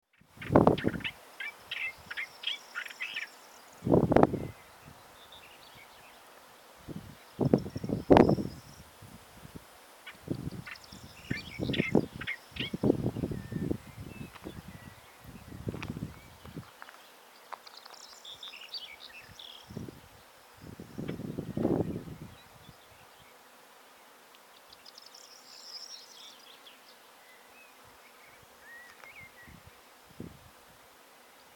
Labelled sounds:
Olive-tree Warbler (Hippolais olivetorum)
- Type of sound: call, song
- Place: Akseki, Antalya Province, Turkey
- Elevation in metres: 1200
- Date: 2016-05-25 13:30
- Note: made from digital video of Nikon D7100